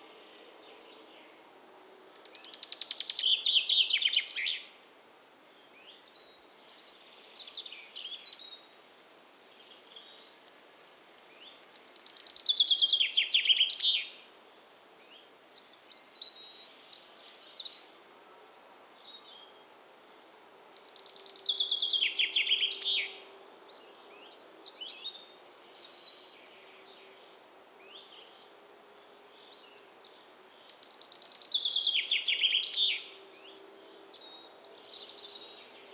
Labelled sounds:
Common Chaffinch (Fringilla coelebs)
- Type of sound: song